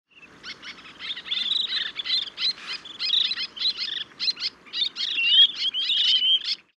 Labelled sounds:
Little Tern (Sternula albifrons)